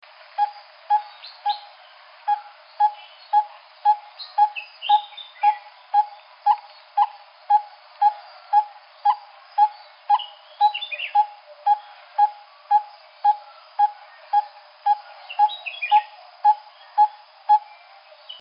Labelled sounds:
Coppersmith Barbet (Psilopogon haemacephalus)
- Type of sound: call, song
- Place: Aldona, North Goa, Goa, India
- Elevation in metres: 0
- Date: 2012-05-19 20:12